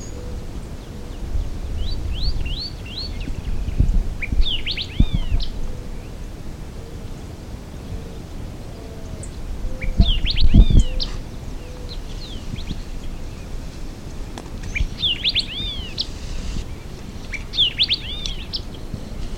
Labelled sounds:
White-eyed Vireo (Vireo griseus)
- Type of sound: song